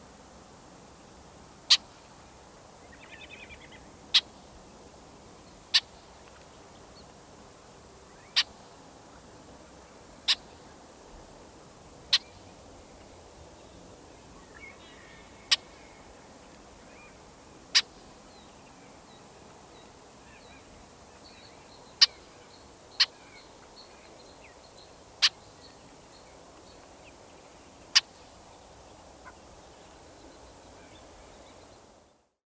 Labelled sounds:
Brewer's Blackbird (Euphagus cyanocephalus)
- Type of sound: call